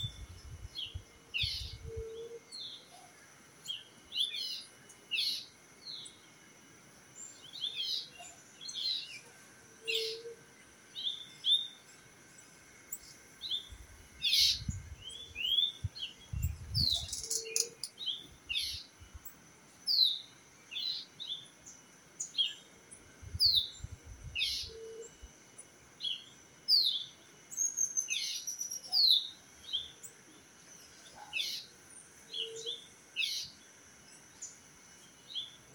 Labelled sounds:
Thick-billed Euphonia (Euphonia laniirostris)
- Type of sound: song